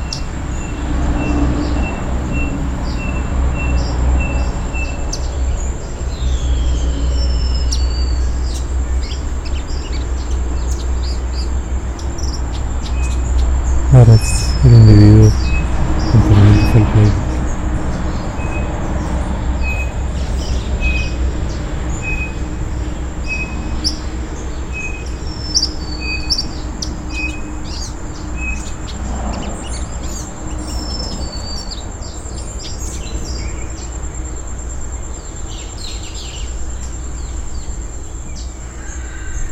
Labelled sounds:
Scaly-breasted Hummingbird (Phaeochroa cuvierii)
- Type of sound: song